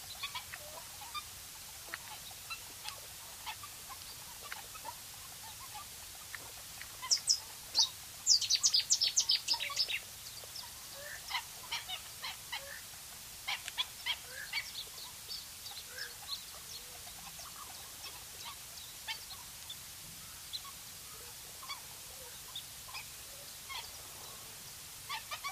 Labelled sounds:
Black-winged Stilt (Himantopus himantopus)
- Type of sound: call